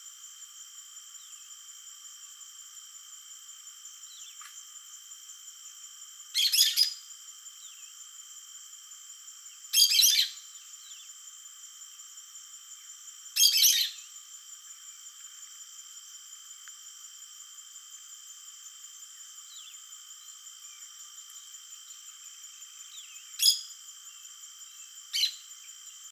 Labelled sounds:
Yellow-chevroned Parakeet (Brotogeris chiriri)